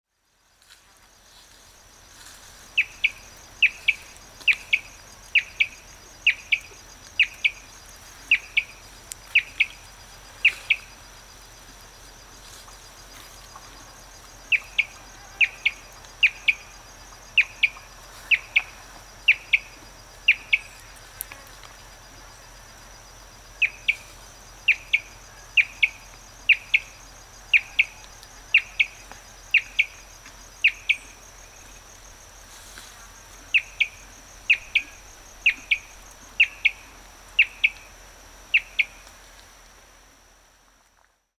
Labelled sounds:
Marsh Antwren (Formicivora acutirostris)
- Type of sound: canto
- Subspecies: acutirostris
- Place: Reserva Volta Velha, Brazil
- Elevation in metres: 10
- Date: 2018-05-26 14:55